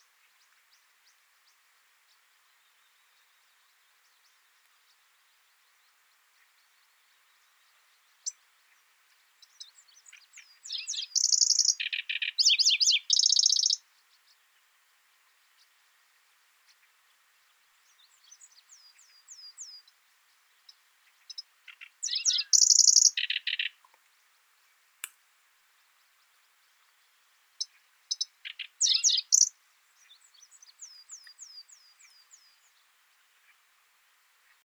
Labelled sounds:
Pallas's Grasshopper Warbler (Helopsaltes certhiola)
- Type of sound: song